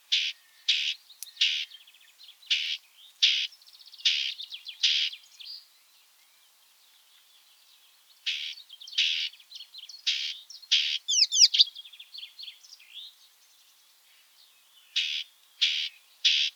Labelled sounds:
Marsh Warbler (Acrocephalus palustris)
- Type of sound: song